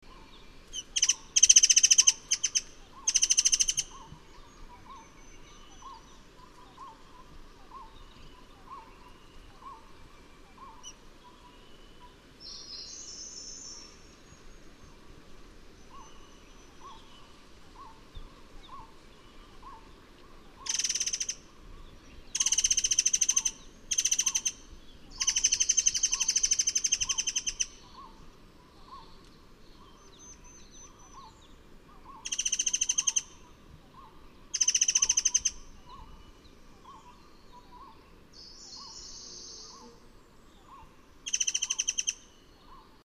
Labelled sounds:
Long-tailed Sibia (Heterophasia picaoides)
- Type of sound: call
- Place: Dibang Valley, Arunachal Pradesh, India
- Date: 2006-03-18